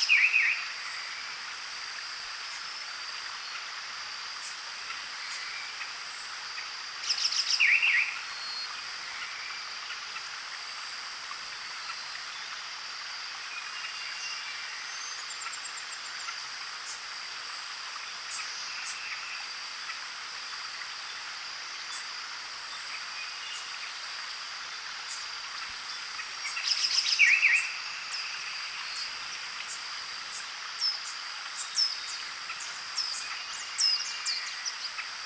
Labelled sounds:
Philippine Bulbul (Hypsipetes philippinus)
- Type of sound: song